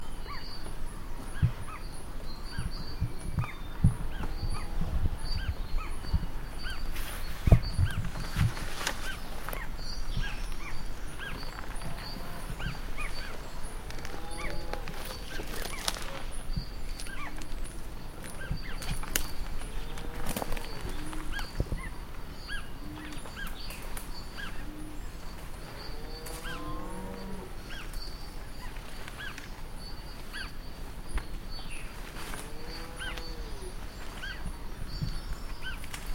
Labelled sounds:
Plain Antvireo (Dysithamnus mentalis)
- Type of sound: call, duet
- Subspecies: aequatorialis
- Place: Reserva El Tundo, Sozoranga, Loja, Ecuador
- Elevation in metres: 1700
- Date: 2020-02-07 09:00